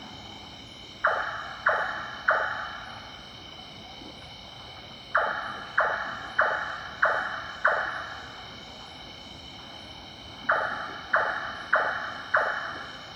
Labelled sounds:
Large-tailed Nightjar (Caprimulgus macrurus)
- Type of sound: song